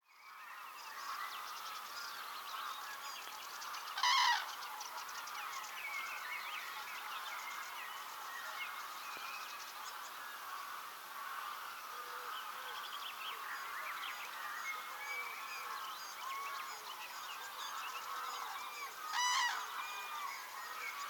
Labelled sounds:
Common Crane (Grus grus)
- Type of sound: call, duet
- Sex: female, male
- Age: adult
- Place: Skåraviken, Nyköping Municipality, Södermanlands län, Sweden
- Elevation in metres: 20
- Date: 2022-06-07